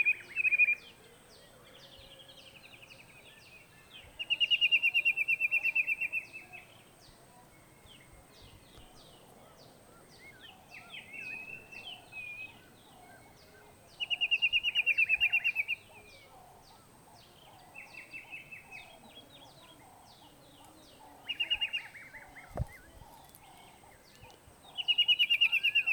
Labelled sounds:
Spotted Palm Thrush (Cichladusa guttata)
- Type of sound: song